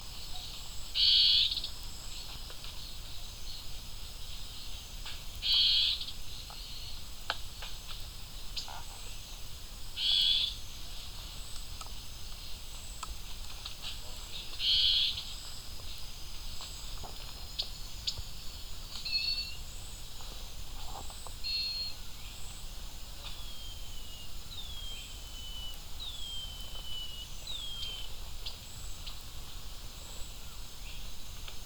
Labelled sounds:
Brown-headed Greenlet (Hylophilus brunneiceps)
- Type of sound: call
- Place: Tabajos tracks, Sao Gabriel da Cachoeira, Amazonas, Brazil
- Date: 2006-07-24 07:00
- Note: ID certainty 100%. (Archiv. tape 393 side B track 37 seq. A)